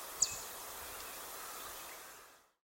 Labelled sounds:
Zitting Cisticola (Cisticola juncidis)
- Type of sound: call
- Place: Pinhal da Gelfa (near Vila Praia de Âncora), Caminha, Viana do Castelo, Portugal
- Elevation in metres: 10
- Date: 2022-08-07 11:55